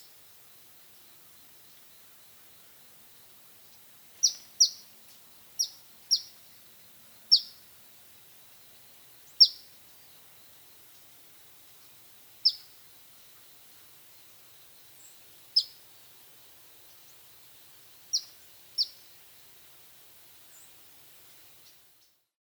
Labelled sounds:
Black Phoebe (Sayornis nigricans)
- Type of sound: call